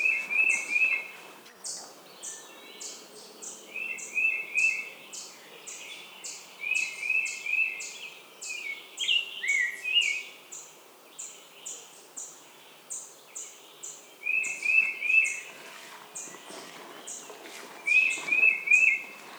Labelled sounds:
Tufted Titmouse (Baeolophus bicolor)
- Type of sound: song